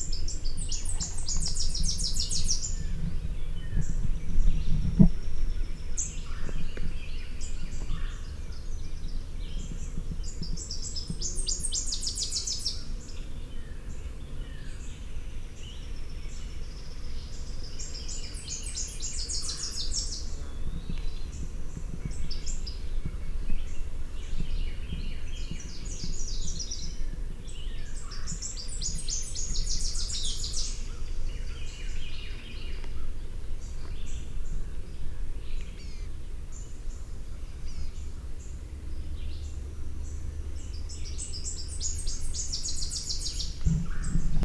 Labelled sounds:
Tennessee Warbler (Leiothlypis peregrina)
- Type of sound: song